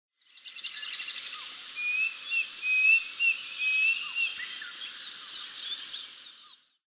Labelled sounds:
Klaas's Cuckoo (Chrysococcyx klaas)
- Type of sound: song
- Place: Road south of Mbala, Northern Province, Zambia
- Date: 2016-09-16 06:30